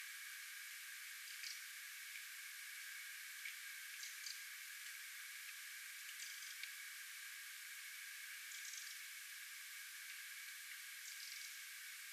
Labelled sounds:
Eurasian Wren (Troglodytes troglodytes)
- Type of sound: call
- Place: Siebentischwald, Augsburg, Bavarian Swabia, Bavaria, Germany
- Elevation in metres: 500
- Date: 2015-09-03 06:30
- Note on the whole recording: " alarm call"? -- in mixed forest - :sound was trapped